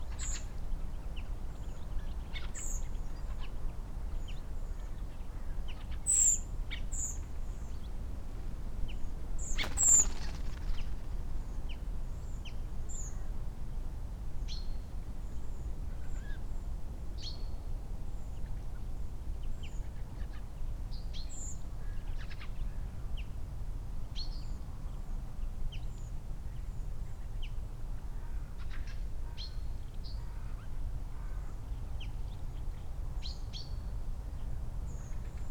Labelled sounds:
Redwing (Turdus iliacus)